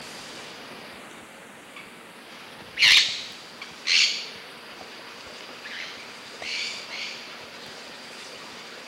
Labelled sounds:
Fiery-shouldered Parakeet (Pyrrhura egregia)
- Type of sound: call
- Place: Upper escalera, Bolivar, Venezuela
- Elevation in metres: 1000
- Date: 2002-07-27 09:00
- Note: ID certainty 100%. (Archiv. tape 154 side B track 1 seq. A)